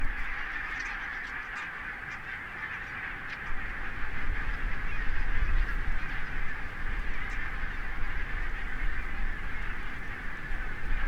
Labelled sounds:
Barnacle Goose (Branta leucopsis)
- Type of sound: call, flight call
- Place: Ruthwell, Dumfries and Galloway, Scotland, United Kingdom
- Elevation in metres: 10
- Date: 2022-01-28 16:38